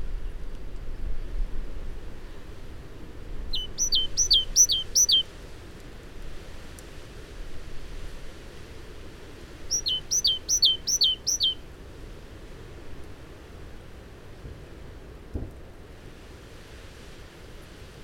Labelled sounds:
Great Tit (Parus major)